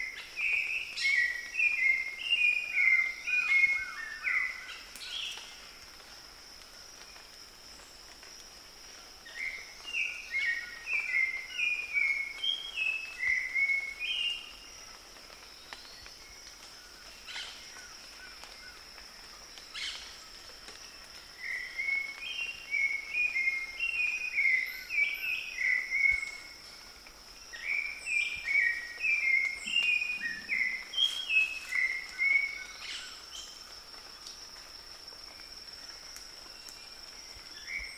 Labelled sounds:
Hauxwell's Thrush (Turdus hauxwelli)
- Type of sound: song